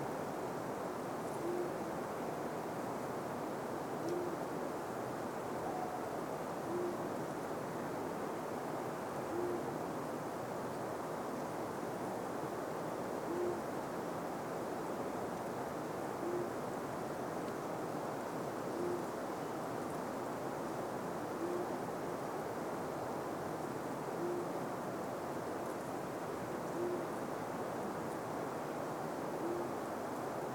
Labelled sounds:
Long-eared Owl (Asio otus)
- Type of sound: song